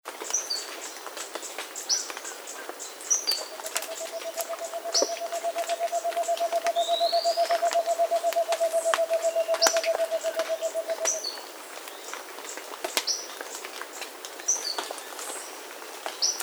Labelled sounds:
Cloud-forest Screech Owl (Megascops marshalli)
- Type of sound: song
- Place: Antenna Road, Oxapampa, Pasco dept., Peru
- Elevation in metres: 2400
- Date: 2012-06-22 06:00
- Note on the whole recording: Perhaps delayed response to playback from unseen bird (same as in XC105088, ID presumed by voice, locality, and habitat). Perched about 3-4m up in midstory of low-canopy cloud forest on slope. Pace of this bird faster than that in playback (source?). This was likely from the day roost perch, although we could not locate the bird by day. Drip from overnight rain